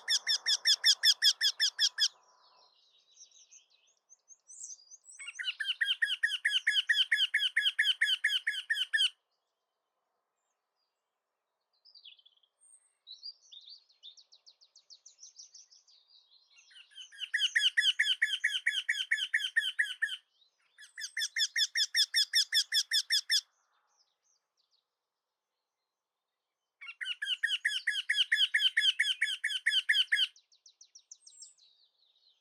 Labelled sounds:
Eurasian Wryneck (Jynx torquilla)